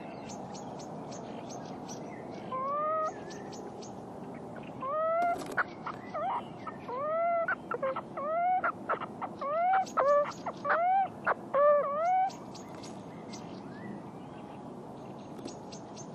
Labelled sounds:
Little Owl (Athene noctua)
- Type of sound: call, duet, song
- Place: Úherce, Plzeň-sever, Plzeňský kraj, Czech Republic
- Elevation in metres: 340
- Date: 2022-03-19 05:30